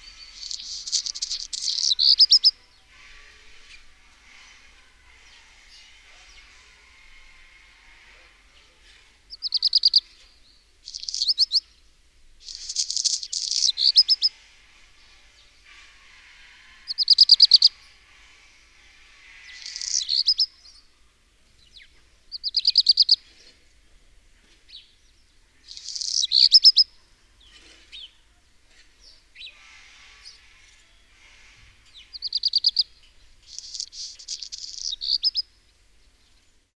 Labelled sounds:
Black Redstart (Phoenicurus ochruros)